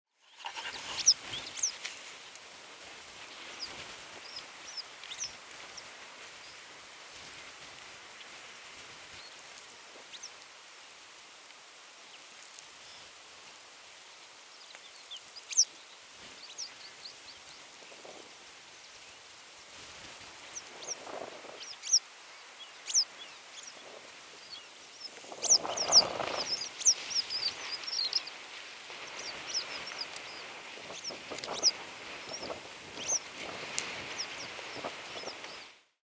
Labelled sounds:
Western Yellow Wagtail (Motacilla flava)
- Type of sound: call
- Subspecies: beema
- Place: Korgalzhyn, Akmola, Kazakhstan
- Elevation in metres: 320
- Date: 2013-05-03 15:20
- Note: Group of beema foraging and mostly calling in flight